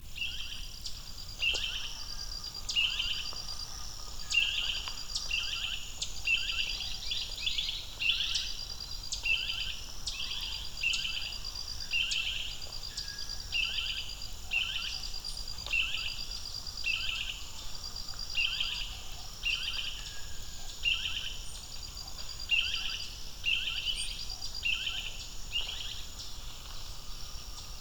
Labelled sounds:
Yellow-throated Flycatcher (Conopias parvus)
- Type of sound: call
- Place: Iracema falls, Presidente Figueiredo, Amazonas, Brazil
- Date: 2006-07-17 08:45
- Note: ID certainty 100%. (Archiv. tape 391 side A track 39 seq. A)